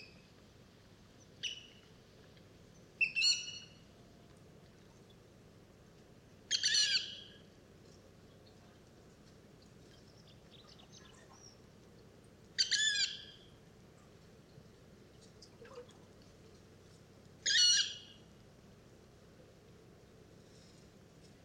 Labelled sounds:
Water Rail (Rallus aquaticus)